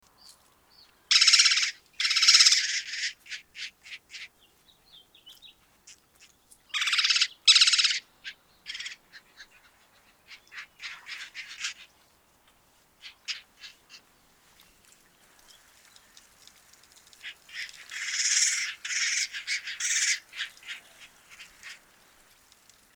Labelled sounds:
Grey-breasted Woodpecker (Melanerpes hypopolius)
- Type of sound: call
- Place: Oaxaca, El Yagul Ruins, Mexico
- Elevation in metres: 1700
- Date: 2013-04-02 17:00
- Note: calls in response to playback from a pair of birds on a large cactus in dense thornscrub